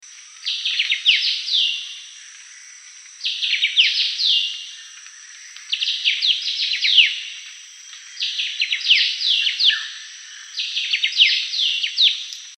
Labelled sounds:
Golden Cuckooshrike (Campochaera sloetii)
- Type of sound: song
- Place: Nimbokrang, Indonesia
- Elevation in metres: 40
- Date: 2009-07-30